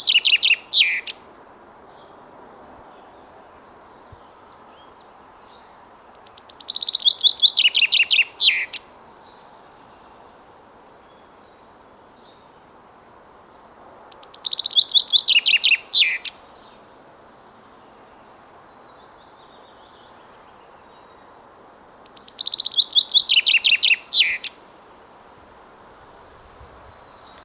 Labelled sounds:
Common Chaffinch (Fringilla coelebs)
- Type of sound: song